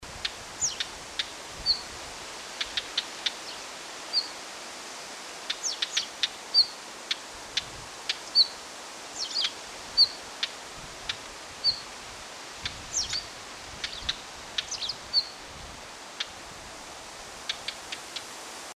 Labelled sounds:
Northern Wheatear (Oenanthe oenanthe)
- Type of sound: alarm call
- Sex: female
- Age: adult
- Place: Brandenburg, Döberitzer Heide, E, Germany
- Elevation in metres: 40
- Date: 2022-07-22 10:36
- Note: Several birds around ruin of concrete bunker